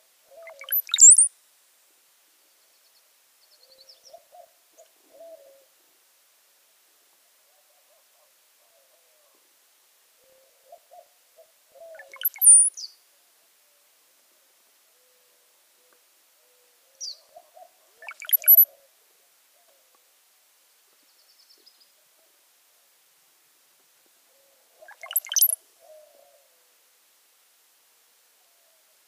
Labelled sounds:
Brown-headed Cowbird (Molothrus ater)
- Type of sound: song